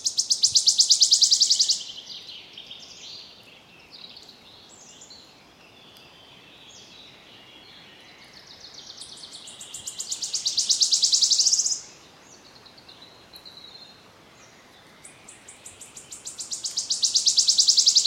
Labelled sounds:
Wood Warbler (Phylloscopus sibilatrix)
- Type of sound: song